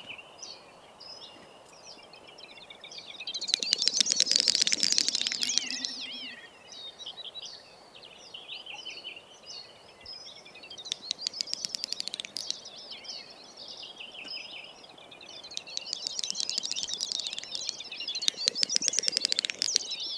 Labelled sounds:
Great Snipe (Gallinago media)
- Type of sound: lekking display mail